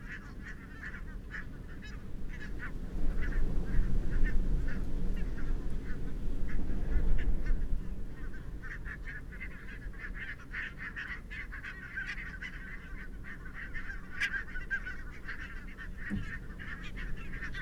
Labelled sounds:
Barnacle Goose (Branta leucopsis)